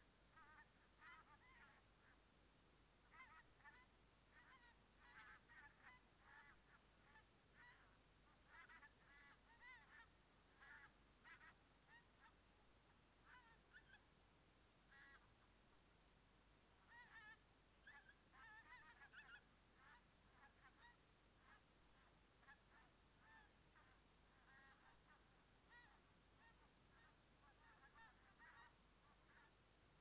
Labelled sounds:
Pink-footed Goose (Anser brachyrhynchus)
- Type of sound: nocturnal flight call